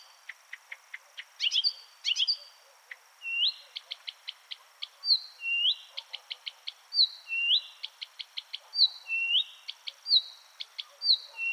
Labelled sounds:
Blyth's Reed Warbler (Acrocephalus dumetorum)
- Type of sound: song